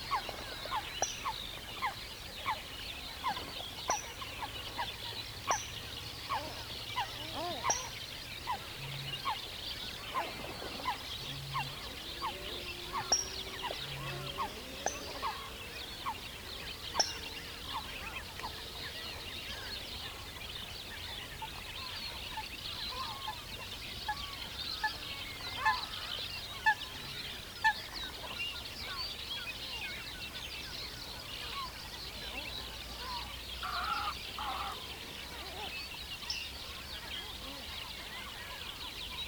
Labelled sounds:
Eurasian Coot (Fulica atra)